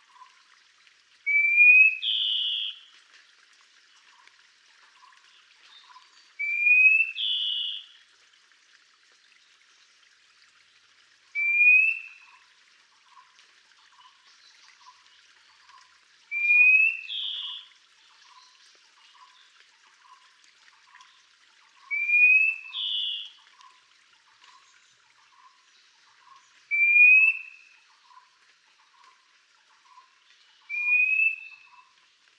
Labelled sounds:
Marbled Wren-Babbler (Turdinus marmoratus)
- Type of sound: song